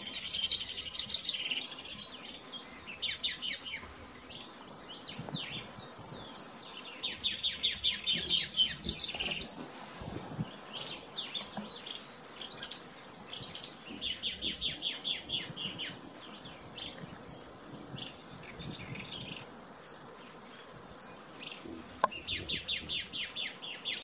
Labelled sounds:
Fuscous Flycatcher (Cnemotriccus fuscatus)